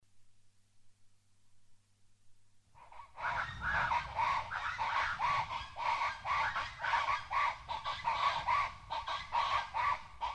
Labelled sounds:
Rufous-headed Chachalaca (Ortalis erythroptera)
- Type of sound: song
- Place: Peru Tumbes National Reserve, Peru
- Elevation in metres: 600